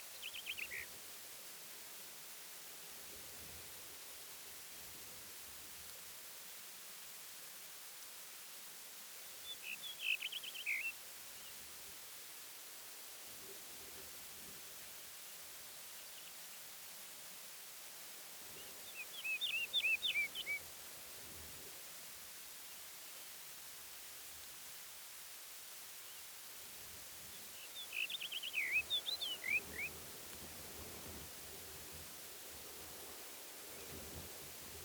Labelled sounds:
Common Rock Thrush (Monticola saxatilis)